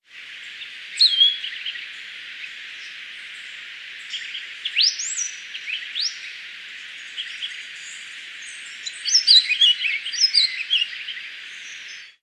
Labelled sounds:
Buff-throated Saltator (Saltator maximus)
- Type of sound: song
- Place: Pozuzo area, Pasco, Peru
- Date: 2008-08-04 06:15
- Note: ID certainty 95%. (Archiv. tape 537 side A track 13 seq. B)